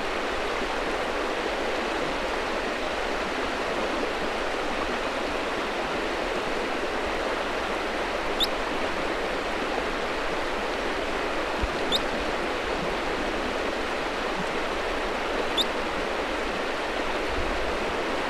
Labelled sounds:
Double-banded Plover (Charadrius bicinctus)
- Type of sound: alarm call